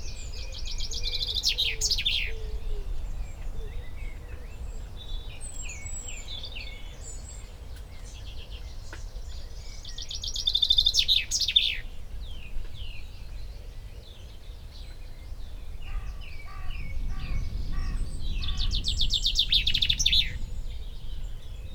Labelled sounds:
Common Chaffinch (Fringilla coelebs)